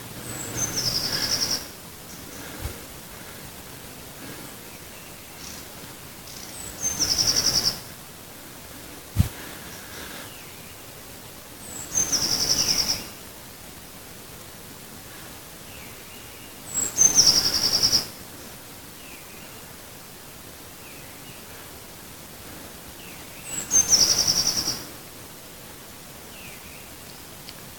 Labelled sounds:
Eurasian Blue Tit (Cyanistes caeruleus)
- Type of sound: song
- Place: Arrondissement d'Apt (near Oppède), Vaucluse, Provence-Alpes-Côte d'Azur, France
- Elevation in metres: 220
- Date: 2021-12-28 11:27
- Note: My breath can be heard, as I was just cycling uphill Normalized at -3 dB